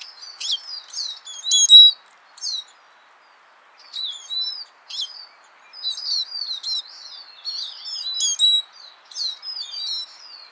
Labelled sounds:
Eurasian Siskin (Spinus spinus)